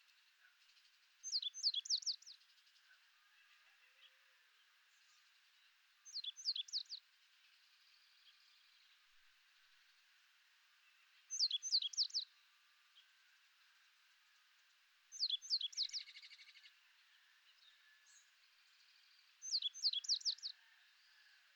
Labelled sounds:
Yellow-eyed Junco (Junco phaeonotus)
- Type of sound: song
- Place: Magdalena Contreras (near Ciudad de México), Ciudad de México, Mexico
- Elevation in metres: 2600
- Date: 2023-02-09 07:17